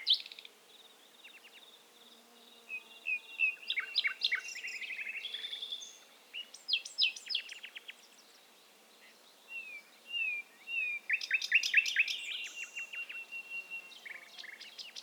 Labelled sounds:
Common Nightingale (Luscinia megarhynchos)
- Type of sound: song